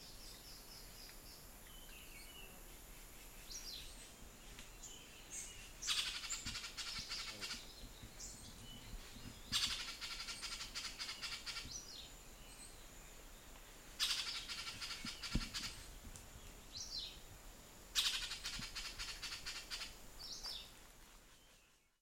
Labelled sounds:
Yucatan Woodpecker (Melanerpes pygmaeus)
- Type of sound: call